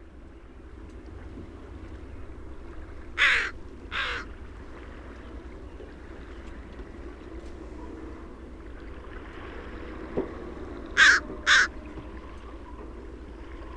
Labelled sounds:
American Crow (Corvus brachyrhynchos)
- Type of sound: call